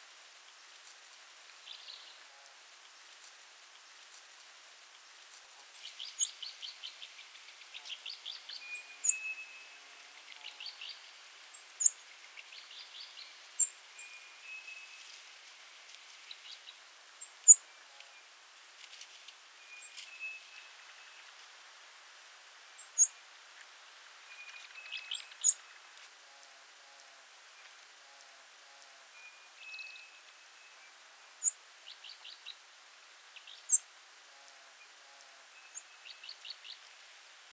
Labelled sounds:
Buff-bridled Inca Finch (Incaspiza laeta)
- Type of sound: call